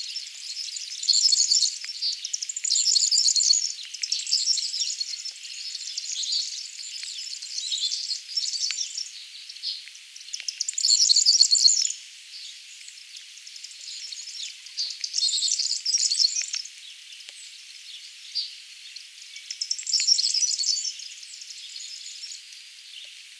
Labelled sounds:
Corn Bunting (Emberiza calandra)
- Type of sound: song